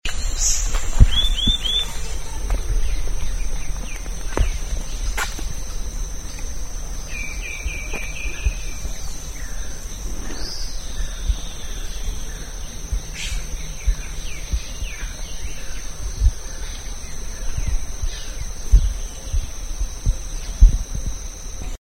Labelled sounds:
Velvet-fronted Euphonia (Euphonia concinna)
- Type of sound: song
- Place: La Vega, inmediaciones Laguna del Tabacal, Colombia
- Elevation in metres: 1500
- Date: 2009-07-18 02:00